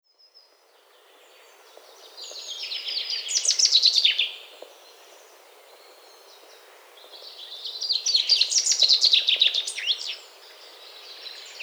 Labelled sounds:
Common Chaffinch (Fringilla coelebs)
- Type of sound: song
- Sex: male
- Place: Naturpark Stromberg-Heuchelberg, Baden-Württemberg, Germany
- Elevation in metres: 320
- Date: 2015-02-22
- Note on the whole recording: Morning in mixed forest